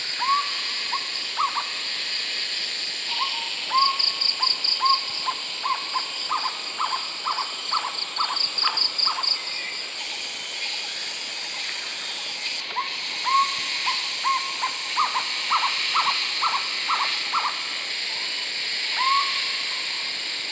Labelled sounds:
Asian Barred Owlet (Glaucidium cuculoides)
- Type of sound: song
- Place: Mu Si, Pak Chong District, Nakhon Ratchasima, Thailand
- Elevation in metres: 460
- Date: 1984-05-15 18:20
- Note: One on exposed branch 10m up in tree, in secondary forest below Luk Chang Caves, outside park